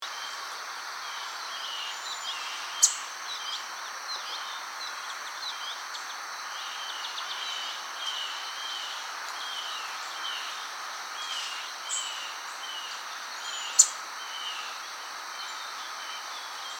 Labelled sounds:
Wilson's Warbler (Cardellina pusilla)
- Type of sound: call
- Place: Minnesota Valley NWR, Old Cedar Ave Bridge, Hennepin, Minnesota, United States
- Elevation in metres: 220
- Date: 2012-09-01 07:42
- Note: A couple sharp calls from a bird on migration as it was foraging within a Buckthorn thicket